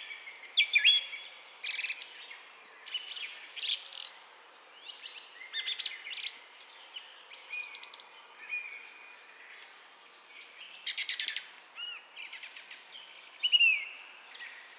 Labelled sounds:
Song Thrush (Turdus philomelos)
- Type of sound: song